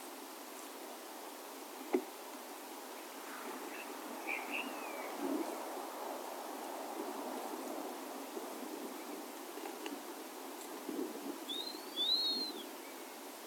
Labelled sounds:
Common Starling (Sturnus vulgaris)